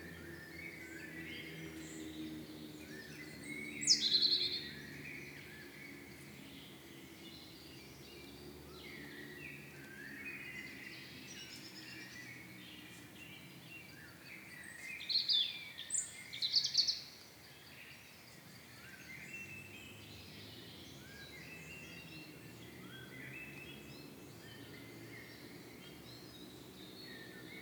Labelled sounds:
European Robin (Erithacus rubecula)
- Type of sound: song